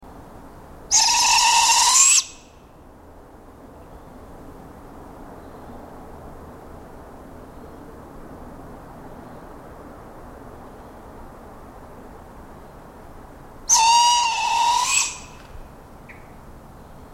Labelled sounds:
Barred Owl (Strix varia)
- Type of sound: call
- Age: juvenile
- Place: Southwest Harbor, ME, United States
- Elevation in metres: 30
- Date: 2009-09-01